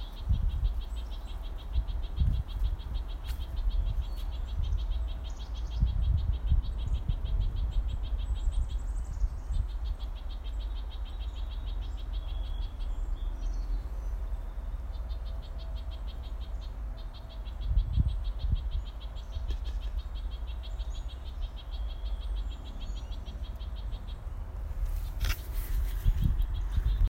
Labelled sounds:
Red-breasted Nuthatch (Sitta canadensis)
- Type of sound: song